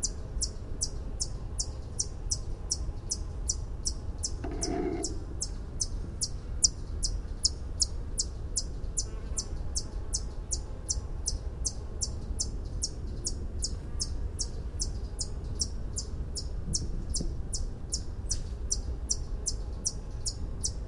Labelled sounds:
White-eared Hummingbird (Basilinna leucotis)
- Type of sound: song